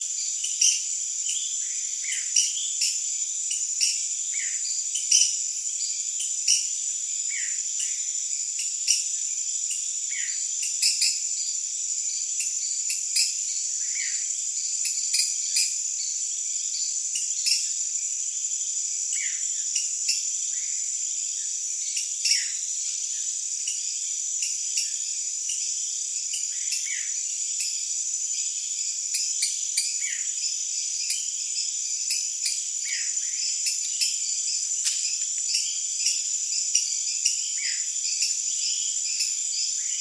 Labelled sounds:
White-eyed Tody-Tyrant (Hemitriccus zosterops)
- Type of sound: call
- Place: Roura, Montagne des Chevaux, French Guiana
- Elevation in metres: 110
- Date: 2018-02-13 17:30